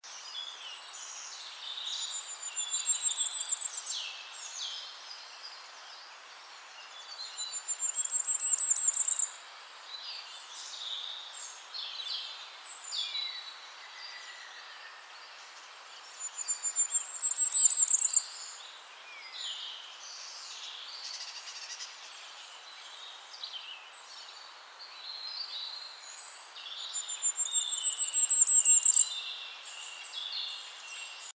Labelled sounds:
Common Firecrest (Regulus ignicapilla)
- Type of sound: song
- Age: adult
- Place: Bürgerbusch, forest north of Highway, Germany
- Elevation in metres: 100
- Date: 2021-03-22 08:51